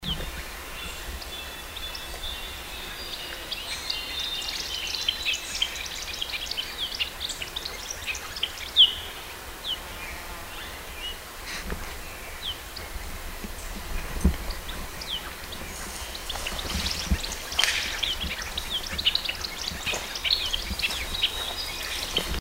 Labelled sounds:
Elegant Euphonia (Chlorophonia elegantissima)
- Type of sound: song
- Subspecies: elegantissima
- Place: Finca Las Nubes, forest above the coffee plantation, Guatemala
- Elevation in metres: 1900
- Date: 2013-03-07 09:00
- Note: A pair foraging in vines wrapped around a dead snag in the middle of a coffee field surrounded by pristine forest